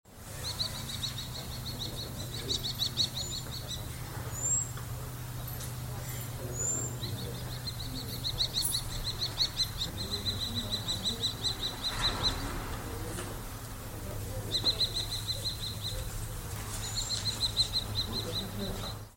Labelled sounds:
Common Kestrel (Falco tinnunculus)
- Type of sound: call, flight call
- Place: Praia Dona Ana (near Lagos), Faro, Portugal
- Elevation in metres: 0
- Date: 2022-08-23 07:14